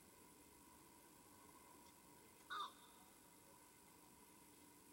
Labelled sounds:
Eurasian Bittern (Botaurus stellaris)
- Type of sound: flight call
- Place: Lelystad, Lelystad, Flevoland, Netherlands
- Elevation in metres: 0
- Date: 2019-08-04 23:00